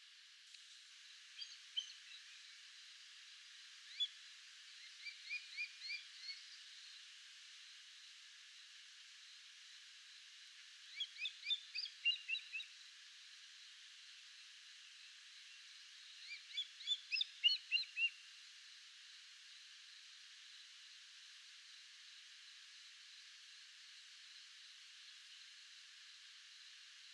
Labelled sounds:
Common Black Hawk (Buteogallus anthracinus)
- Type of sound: call